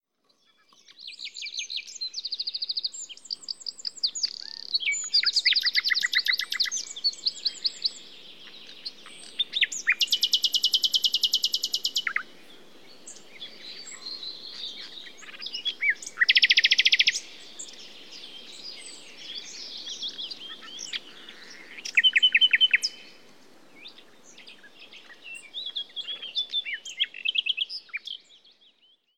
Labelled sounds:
Common Nightingale (Luscinia megarhynchos)
- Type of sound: song
- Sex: male
- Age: adult
- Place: Lauwersoog, Het Hogeland, Groningen, Netherlands
- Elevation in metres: 0
- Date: 2020-04-27 10:00